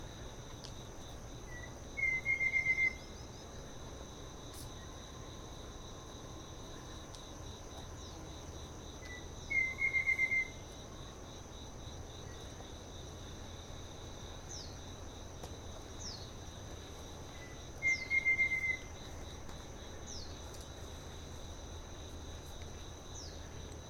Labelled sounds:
Rufous-capped Babbler (Cyanoderma ruficeps)
- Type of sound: song
- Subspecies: praecognitum
- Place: Taiwan, Hualien County, Taiwan Province
- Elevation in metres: 100
- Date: 2011-05-31 08:13